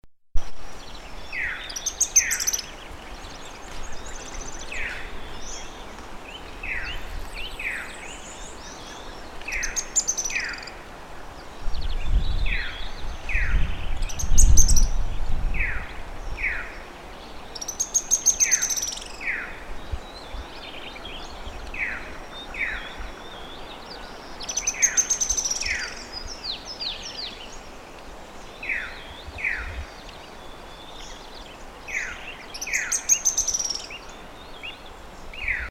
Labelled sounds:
Grey-headed Spinetail (Cranioleuca semicinerea)
- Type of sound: song
- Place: Milagres, Milagres, Bahia, Brazil
- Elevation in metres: 750
- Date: 2015-10-31 08:30